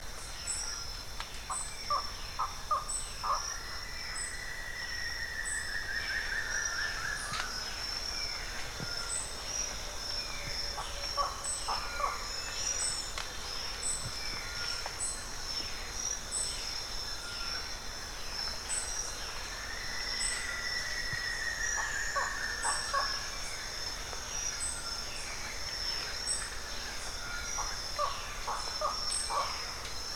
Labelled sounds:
Manu Antbird (Cercomacra manu)
- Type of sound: song
- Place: Rio Cristalino Jungle Lodge, Mato Grosso, Brazil
- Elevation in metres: 200
- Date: 2005-07-25 08:30